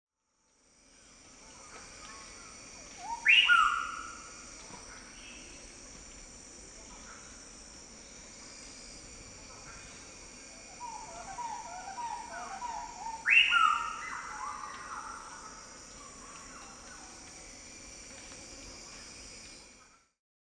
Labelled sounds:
Rusty Pitohui (Pseudorectes ferrugineus)
- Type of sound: call
- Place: near Malagufuk, Klasow Valley, Sorong, Papua Barat, Indonesia
- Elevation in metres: 100
- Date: 2019-08-11 07:00